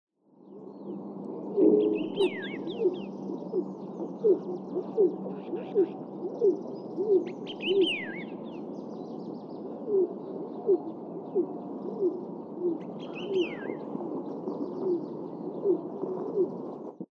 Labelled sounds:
Hill Pigeon (Columba rupestris)
- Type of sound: song
- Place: Monastery south of Lhasa, China
- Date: 2019-07-24 11:00